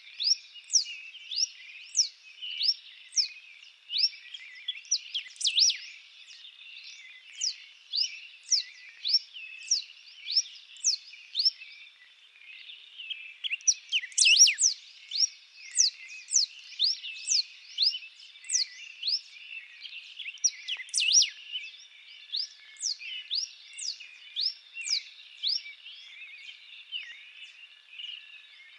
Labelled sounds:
Golden-billed Saltator (Saltator aurantiirostris)
- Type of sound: dawn song